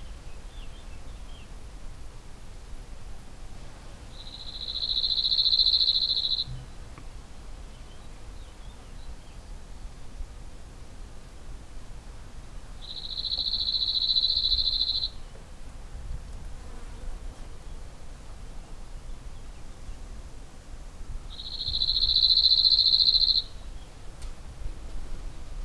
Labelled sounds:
Cirl Bunting (Emberiza cirlus)
- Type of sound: song